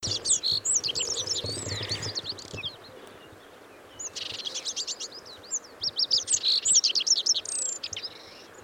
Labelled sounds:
Rock Bunting (Emberiza cia)
- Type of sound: song
- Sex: male
- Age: adult
- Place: Sentiers de randonnée col de la Colombière (near Le Reposoir), Haute-Savoie, Auvergne-Rhône-Alpes, France
- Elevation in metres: 1600
- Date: 2021-05-27 09:30